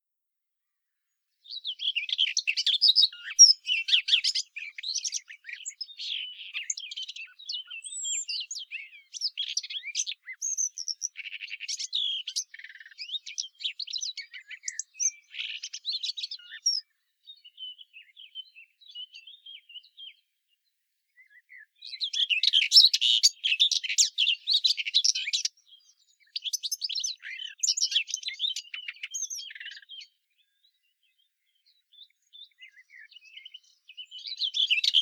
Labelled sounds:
Common Whitethroat (Curruca communis)
- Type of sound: song
- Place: Essen-Werden, Ruhrgebiet, Nordrhein-Westfalen, Germany
- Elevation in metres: 120
- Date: 2016-06-05 05:21